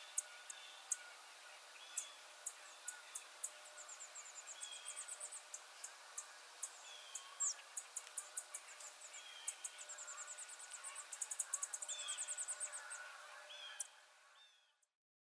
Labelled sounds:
Field Sparrow (Spizella pusilla)
- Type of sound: call